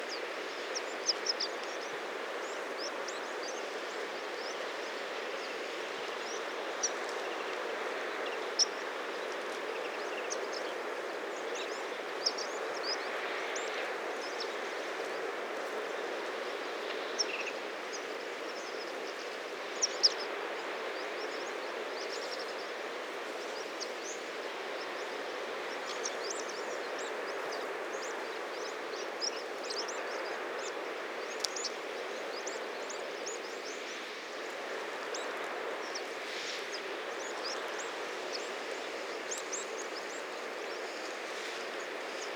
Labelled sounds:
European Rock Pipit (Anthus petrosus)
- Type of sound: "tew", flight call, odd call
- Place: Île-de-Sein, Finistère, Bretagne, France
- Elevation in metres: 0
- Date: 2020-09-06 08:00